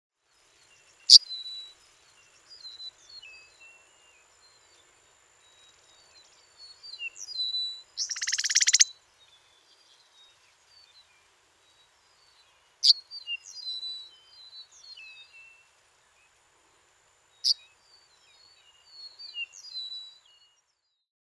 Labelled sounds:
Eastern Meadowlark (Sturnella magna)
- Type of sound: call, song
- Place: River Lakes Conservation Area near Viera, Brevard Co, Florida, United States
- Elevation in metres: 0
- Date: 2014-01-06 10:17
- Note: song in background